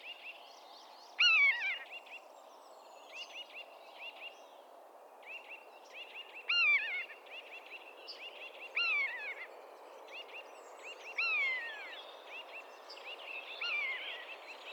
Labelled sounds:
Common Buzzard (Buteo buteo)
- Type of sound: call
- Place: Strömsholm, Västmanlands län, Sweden
- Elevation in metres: 10
- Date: 2015-04-22 06:03